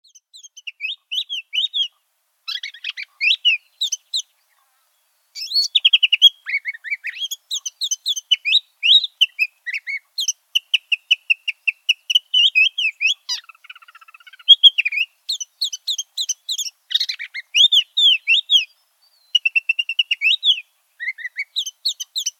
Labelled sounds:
Chestnut-vented Warbler (Curruca subcoerulea)
- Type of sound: call
- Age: adult
- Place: City of Matlosana (near Buffelsvallei), Southern DC, North West, South Africa
- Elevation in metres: 1400
- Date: 2021-01-10 16:30
- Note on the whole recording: Bird mimicking many others